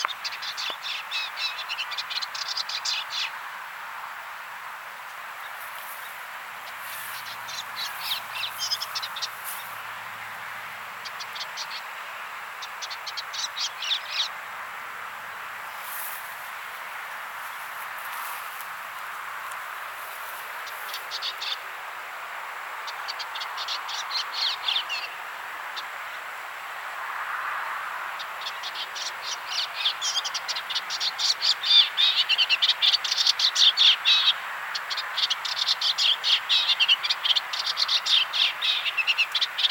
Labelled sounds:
Eastern Olivaceous Warbler (Iduna pallida)
- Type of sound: song
- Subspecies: elaeica
- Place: Sukok, Parkent District, Tashkent Region, Uzbekistan
- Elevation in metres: 2300
- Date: 2023-05-10 15:30